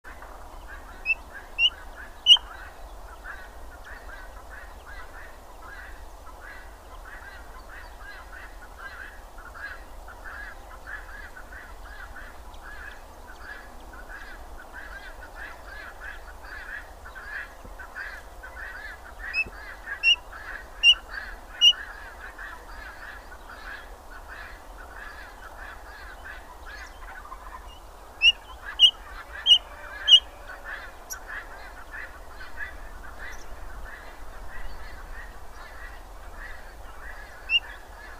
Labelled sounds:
Black-winged Kite (Elanus caeruleus)
- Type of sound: call, flight call
- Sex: female, male
- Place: espartinas, sevilla, andalucía, Spain
- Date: 2017-01-07